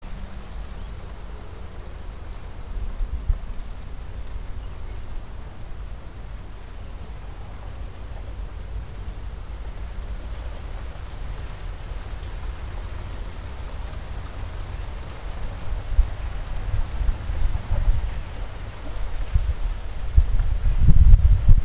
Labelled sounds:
Crested Becard (Pachyramphus validus)
- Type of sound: call
- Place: Limoeiro do Norte, Ceará, Brazil
- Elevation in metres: 40
- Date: 2015-05-13 12:42